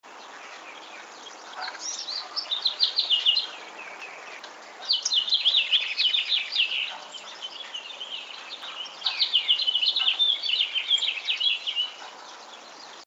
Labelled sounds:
House Finch (Haemorhous mexicanus)
- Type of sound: song
- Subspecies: frontalis
- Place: Knoxville, Tennessee, United States
- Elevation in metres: 150
- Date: 2008-03-30